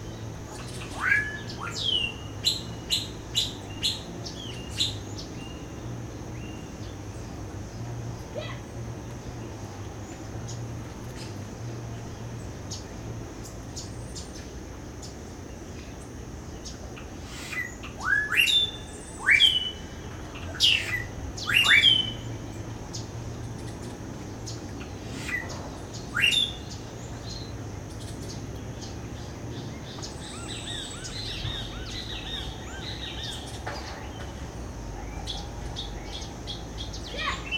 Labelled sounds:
Melodious Blackbird (Dives dives)